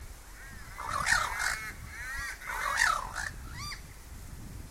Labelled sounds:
Cuban Crow (Corvus nasicus)
- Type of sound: call
- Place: 3km south of Najasa, Camaguey, Cuba
- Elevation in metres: 123
- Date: 2010-12-07 17:48
- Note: perched calls